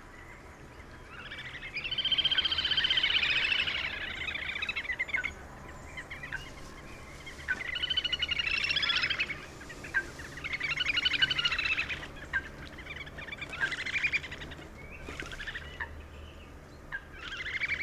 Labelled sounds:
Little Grebe (Tachybaptus ruficollis)
- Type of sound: song